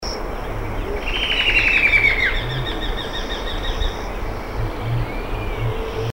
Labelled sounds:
Bat Falcon (Falco rufigularis)
- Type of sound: song
- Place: Reserva Los Besotes_Vereda Los Besotes (Cerro Los Besotes), municipio Valledupar, Cesar, Colombia
- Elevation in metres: 800
- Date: 2001-05-28 06:30